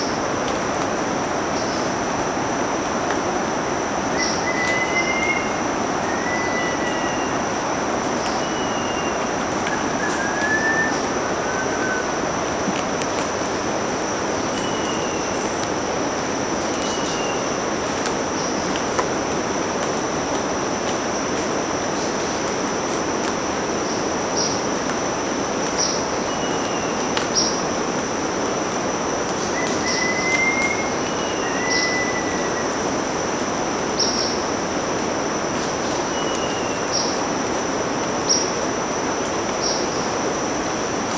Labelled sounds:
Western Striolated Puffbird (Nystalus obamai)
- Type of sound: song
- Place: Santa Rosa, Cauca, Colombia
- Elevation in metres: 1300
- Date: 2016-04-24 07:30